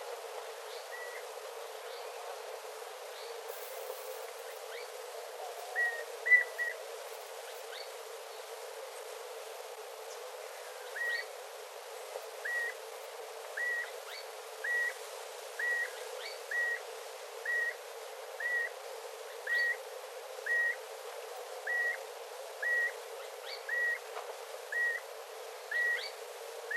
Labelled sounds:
White-bellied Antpitta (Grallaria hypoleuca)